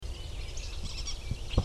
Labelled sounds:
Black Tern (Chlidonias niger)
- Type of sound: call
- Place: Wood Buffalo (near Fort McMurray), Division No. 16, Alberta, Canada
- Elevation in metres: 260
- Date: 2012-06-01 05:00